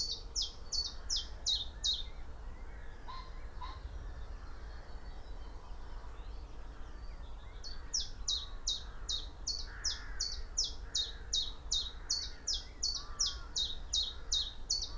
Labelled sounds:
Carrion Crow (Corvus corone)